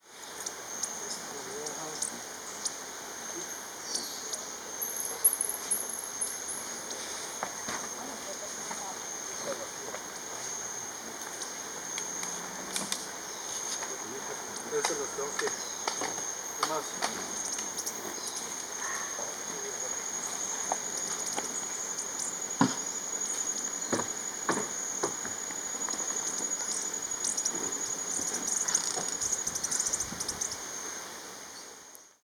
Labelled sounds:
Snowcap (Microchera albocoronata)
- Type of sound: call
- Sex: male
- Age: adult
- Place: Rancho Naturalista, Turrialba, Provincia de Cartago, Costa Rica
- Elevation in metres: 1000
- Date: 2018-11-01 11:37